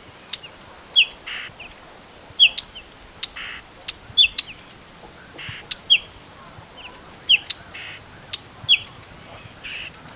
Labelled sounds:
Whinchat (Saxicola rubetra)
- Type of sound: alarm call